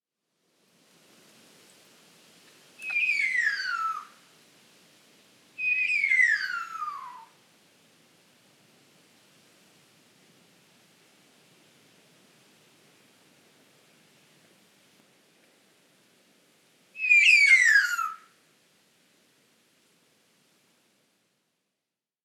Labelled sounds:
Satin Bowerbird (Ptilonorhynchus violaceus)
- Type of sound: call
- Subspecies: violaceus
- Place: Barren Grounds, New South Wales, Australia
- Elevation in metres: 600
- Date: 2016-11-21 08:30
- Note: Descending whistles